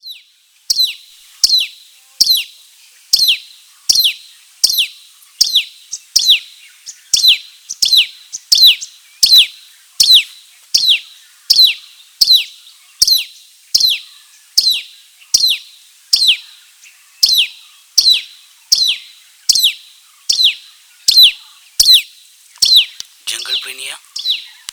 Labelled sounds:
Jungle Prinia (Prinia sylvatica)
- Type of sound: call
- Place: Alampetty, Chinnar WLS Idukki, Kerala, India
- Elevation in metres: 600
- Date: 2016-01-12 09:30